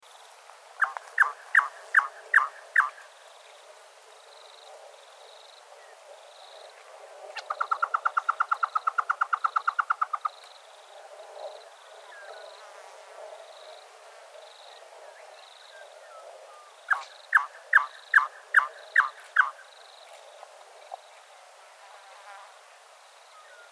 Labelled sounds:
White-eared Honeyeater (Nesoptilotis leucotis)
- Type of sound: song
- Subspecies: leucotis
- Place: Heathcote area, Greater Bendigo City, Victoria, Australia
- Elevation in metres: 300
- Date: 2015-10-15 18:59